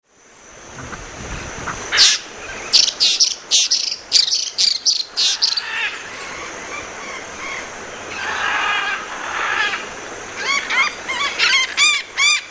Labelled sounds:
Sulphury Flycatcher (Tyrannopsis sulphurea)
- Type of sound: song
- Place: Rio Verde, GO, Brazil
- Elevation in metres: 550
- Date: 2010-01-07 18:55
- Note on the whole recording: Spontaneous vocalization